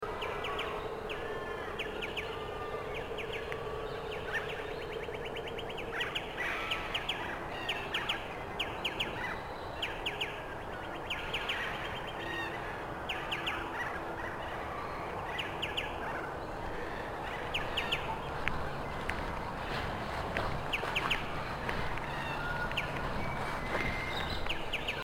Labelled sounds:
Striated Pardalote (Pardalotus striatus)
- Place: Echuca, Campaspe Shire, Victoria, Australia
- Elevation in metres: 100
- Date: 2020-07-06 08:00
- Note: A bird calling bushland near the Campaspe River